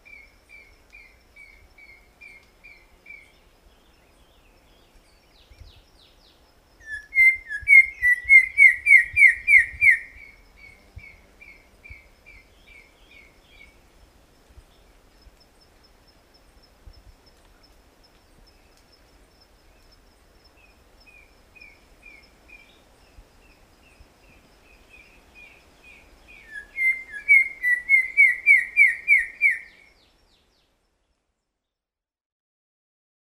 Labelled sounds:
White-browed Antpitta (Hylopezus ochroleucus)
- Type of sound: Song